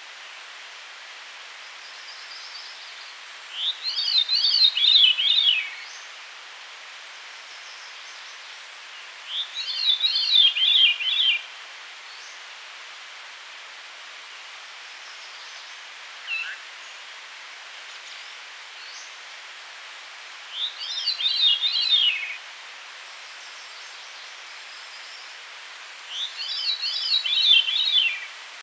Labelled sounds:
Veery (Catharus fuscescens)